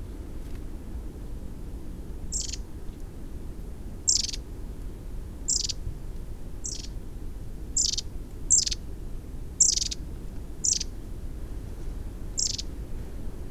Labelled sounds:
Long-tailed Tit (Aegithalos caudatus)
- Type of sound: call